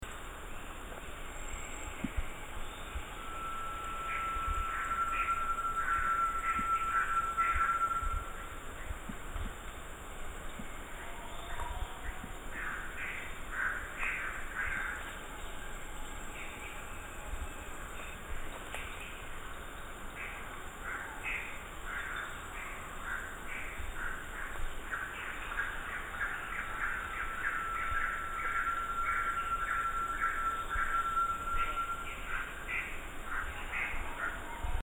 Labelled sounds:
Brazilian Tinamou (Crypturellus strigulosus)
- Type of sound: song
- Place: Floresta Estadual Rio Preto-Jacundá, Machadinho d'Oeste, Rondônia, Brazil
- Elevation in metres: 80
- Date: 2014-01-31 09:00